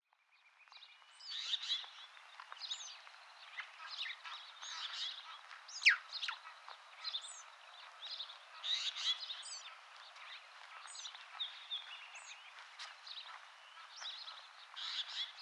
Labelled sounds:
White-browed Sparrow-Weaver (Plocepasser mahali)
- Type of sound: call, song
- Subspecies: mahali
- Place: Inxuba Yethemba Local Municipality (near Cradock), Chris Hani District Municipality, Eastern Cape, South Africa
- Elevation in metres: 950
- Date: 2022-12-07 05:18